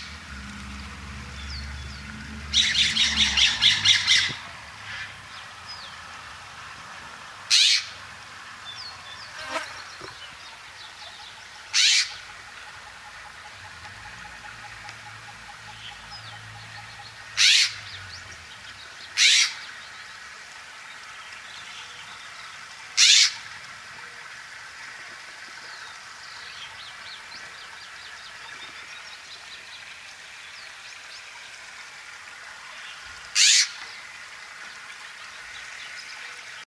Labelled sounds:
California Scrub Jay (Aphelocoma californica)
- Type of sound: call